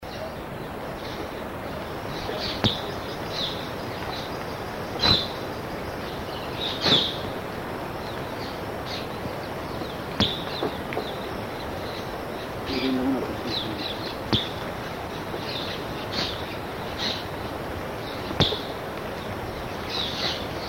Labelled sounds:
Plain Parakeet (Brotogeris tirica)
- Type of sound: song
- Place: Ubatuba, São Paulo, Brazil
- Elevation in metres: 10
- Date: 2004-02-16
- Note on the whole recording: De regreso desde Fazenda Capricornio hacia Praia do Félix